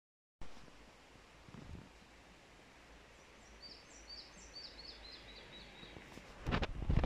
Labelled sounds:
Red-breasted Flycatcher (Ficedula parva)
- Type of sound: song
- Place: Slatinski Drenovac, Općina Čačinci, Virovitičko-podravska županija, Croatia
- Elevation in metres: 550
- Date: 2021-05-01 12:15